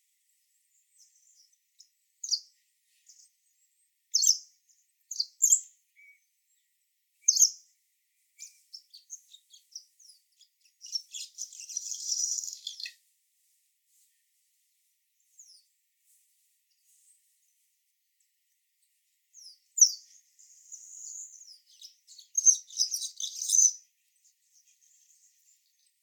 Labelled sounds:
Blue-and-white Swallow (Pygochelidon cyanoleuca)
- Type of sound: song